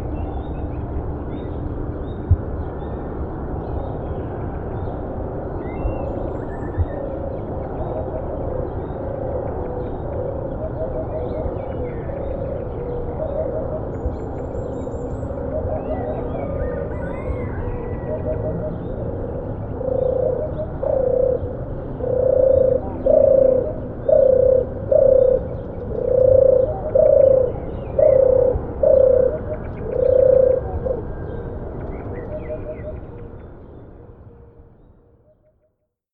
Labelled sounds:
European Turtle Dove (Streptopelia turtur)
- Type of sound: song